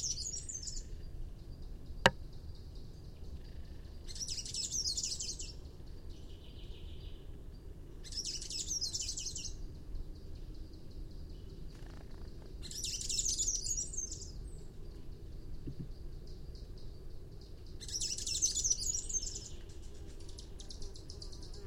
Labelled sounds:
Cinnamon-bellied Flowerpiercer (Diglossa baritula)
- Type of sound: song